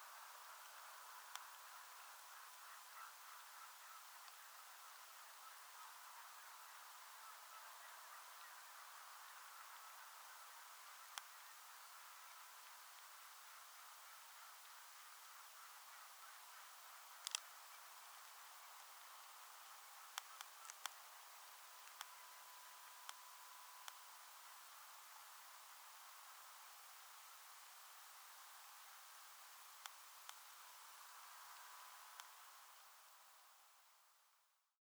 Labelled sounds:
Mute Swan (Cygnus olor)
- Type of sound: nocturnal flight call